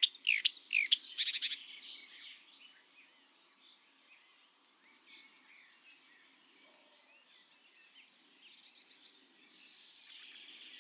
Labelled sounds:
Marsh Warbler (Acrocephalus palustris)
- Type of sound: song